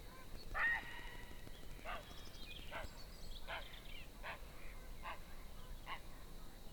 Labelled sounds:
Grey Heron (Ardea cinerea)
- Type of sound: flight call
- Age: adult
- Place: Trunvel, Tréogat, Finistere, Brittany, France
- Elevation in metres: 0
- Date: 2022-03-04 20:23